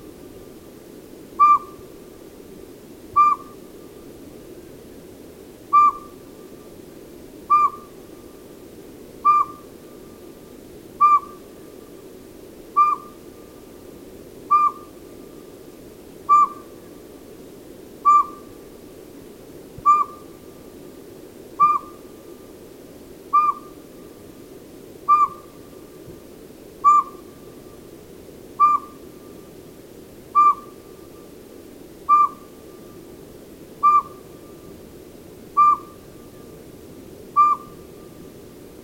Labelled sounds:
Northern Pygmy Owl (Glaucidium californicum)
- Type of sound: call